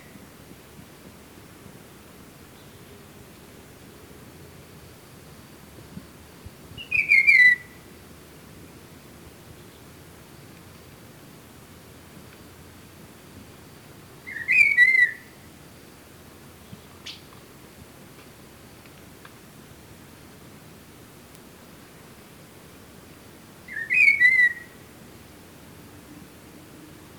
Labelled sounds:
Slate-colored Grosbeak (Saltator grossus)
- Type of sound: song